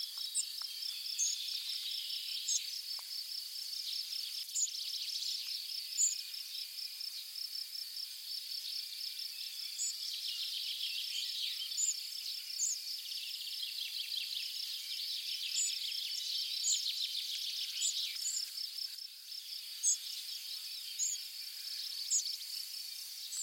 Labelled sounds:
Spotted Flycatcher (Muscicapa striata)